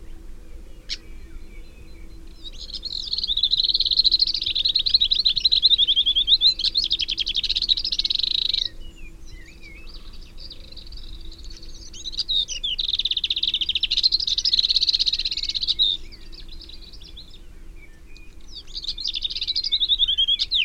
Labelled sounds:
Marmora's Warbler (Curruca sarda)